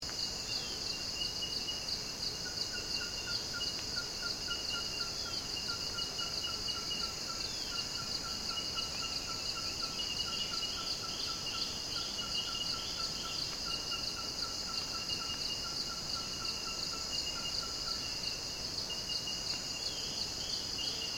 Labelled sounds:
Yellow-throated Tinkerbird (Pogoniulus subsulphureus)
- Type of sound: song
- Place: Garleystown, Grand Gedeh, Liberia
- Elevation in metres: 260
- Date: 2013-03-05 08:05
- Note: WAV file available